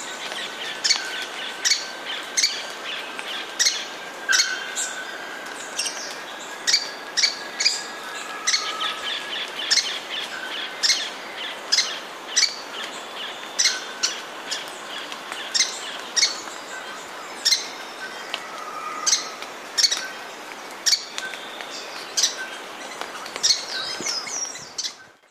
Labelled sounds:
Oustalet's Tyrannulet (Phylloscartes oustaleti)
- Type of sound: call